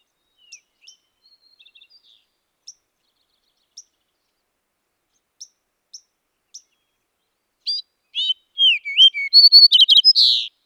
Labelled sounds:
Slate-colored Fox Sparrow (Passerella schistacea)